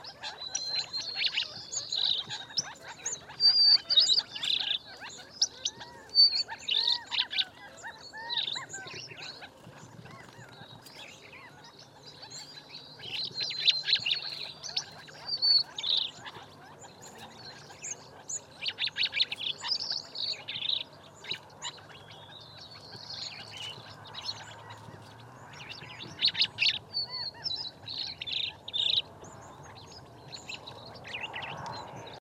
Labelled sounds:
Gambel's Quail (Callipepla gambelii)